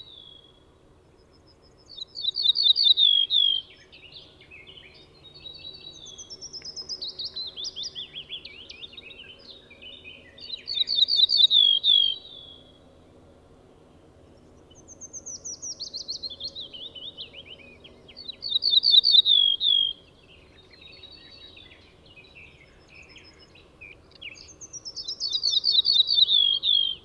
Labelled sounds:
Ortolan Bunting (Emberiza hortulana)